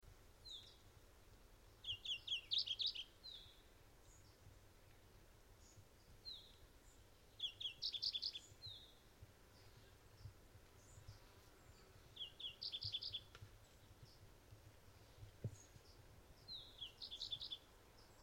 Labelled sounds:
Olive Warbler (Peucedramus taeniatus)
- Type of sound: song
- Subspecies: taeniatus
- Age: adult
- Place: Cañada de León, Santa Catarina Ixtepeji, Oaxaca, Mexico
- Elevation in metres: 2900
- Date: 2021-12-20 12:00